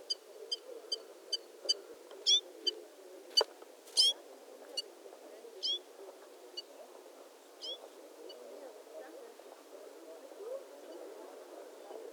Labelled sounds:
Citril Finch (Carduelis citrinella)